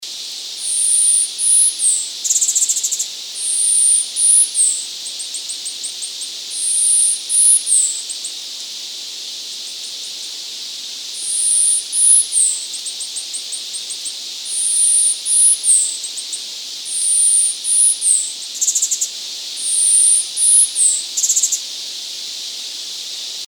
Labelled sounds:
Ecuadorian Piedtail (Phlogophilus hemileucurus)
- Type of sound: song
- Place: Parque Nacional Podocarpus, sector Rio Bombuscaro, Zamora-Chinchipe, Ecuador
- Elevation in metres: 1000
- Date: 2001-09-27 06:30